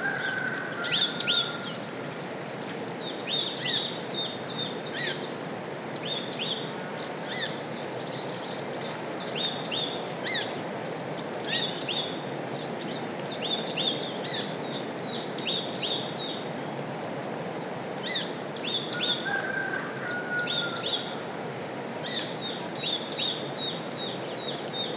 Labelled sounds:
Green Shrike-babbler (Pteruthius xanthochlorus)